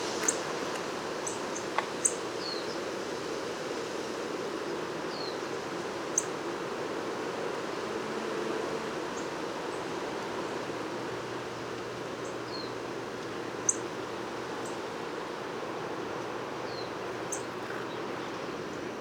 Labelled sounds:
Little Bunting (Emberiza pusilla)
- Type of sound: call
- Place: Dongyin Nursery, Taiwan
- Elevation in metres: 20
- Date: 2020-04-13 18:00